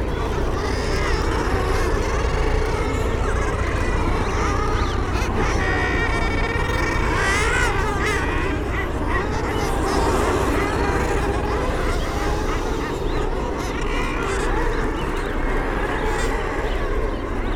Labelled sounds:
Common Murre (Uria aalge)